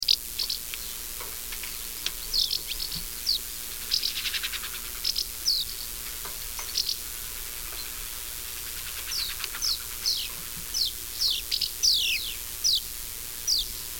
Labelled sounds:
Common House Martin (Delichon urbicum)
- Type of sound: call
- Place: Takenetorp, Högboda, Värmland, Sweden
- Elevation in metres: 20
- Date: 2001-07-31 21:00